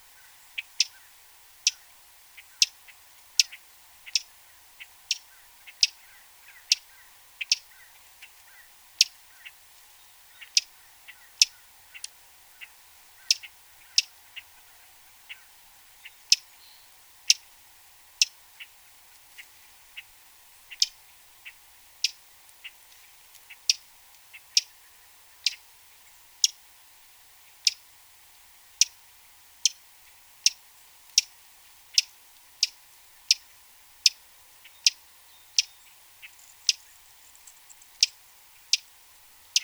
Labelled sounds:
Red Fox Sparrow (Passerella iliaca)
- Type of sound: alarm call